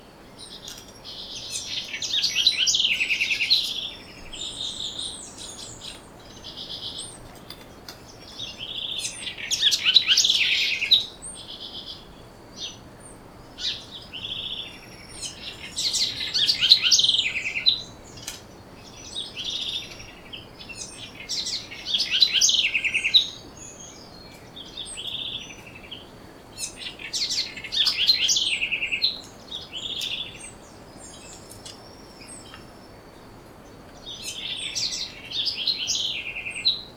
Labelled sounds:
House Wren (Troglodytes aedon)
- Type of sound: song
- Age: adult
- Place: São Sebastião, Praia da Juréia São Paulo-SP Brasil, Brazil
- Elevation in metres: 10
- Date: 2022-09-26 7:35
- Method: in the hand